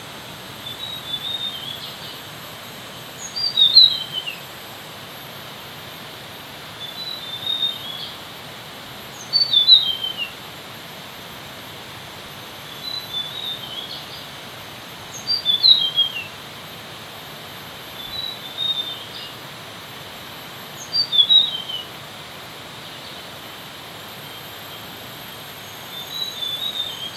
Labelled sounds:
Indochinese Blue Flycatcher (Cyornis sumatrensis)
- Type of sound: song
- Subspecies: sumatrensis
- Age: adult
- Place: Kinta District (near Ipoh), Negeri Perak, Malaysia
- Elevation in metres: 240
- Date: 2019-12-20 09:40
- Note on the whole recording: I spent part of the morning listening to Tickell's Blue Flycatchers sing and call out. There were at least 3 birds (perhaps 3) with 2 separate adult males and one female. I made a number of recordings. The classical song comprises a “sweet song of 4-7 tinkling, metallic notes” (Wells 2007). It is highly variable and I think used as territorial marker. Note that there are 2 birds calling (2 sets of calls). The lower volumes ones were of a bird further away and the higher volume were the answering calls of the bird nearer to me. Here the notes appeared fixed (there were 8 calls and 8 responses in 50 seconds) but I have recorded other sonograms with varying song structure